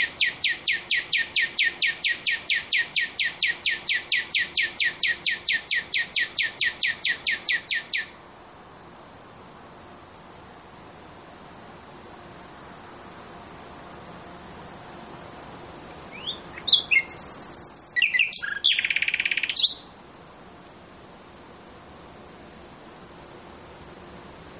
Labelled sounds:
Common Nightingale (Luscinia megarhynchos)
- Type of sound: song